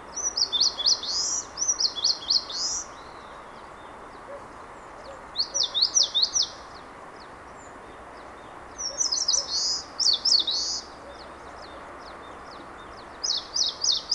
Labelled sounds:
Eastern Crowned Warbler (Phylloscopus coronatus)
- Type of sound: song